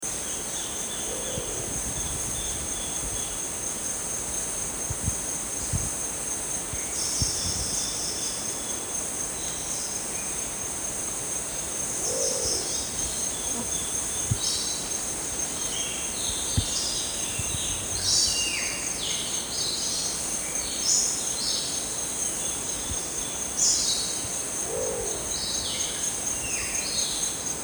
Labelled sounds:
Red-knobbed Imperial Pigeon (Ducula rubricera)
- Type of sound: song
- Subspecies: rufigula
- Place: Iriri, Kolombangara, Solomon Islands
- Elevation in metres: 50